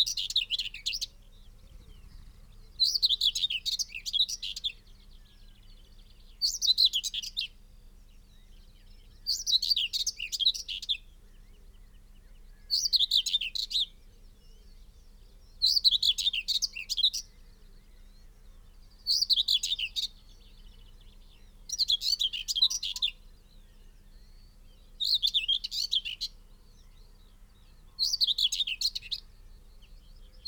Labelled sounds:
Common Whitethroat (Curruca communis)
- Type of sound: song